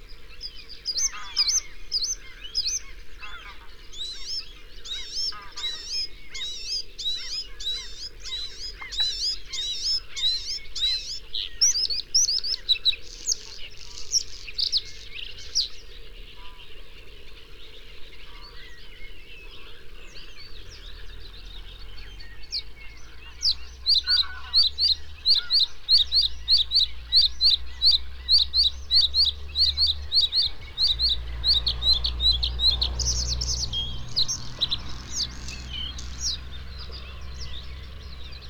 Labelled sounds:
Bluethroat (Luscinia svecica)
- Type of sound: song